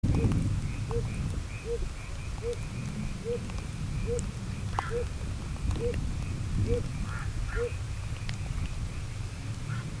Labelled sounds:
Von Schrenck's Bittern (Ixobrychus eurhythmus)
- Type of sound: song
- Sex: male
- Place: Khasanskiy rayon, Primorskiy kray, Russian Federation
- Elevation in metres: 130
- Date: 2015-05-27 22:30